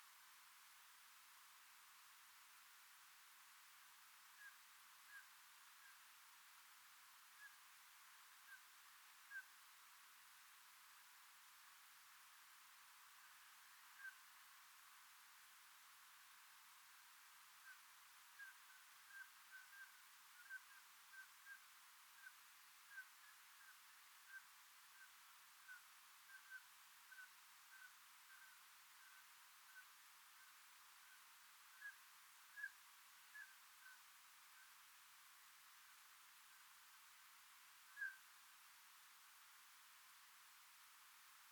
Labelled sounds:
Common Scoter (Melanitta nigra)
- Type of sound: flight call, nocturnal flight call
- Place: Great Britain (near Nafferton), East Riding of Yorkshire, England, United Kingdom
- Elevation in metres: 10
- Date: 2021-03-21 22:02
- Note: Common Scoter overland passage. 15dB amplification, noise reduction and 1khz high pass filter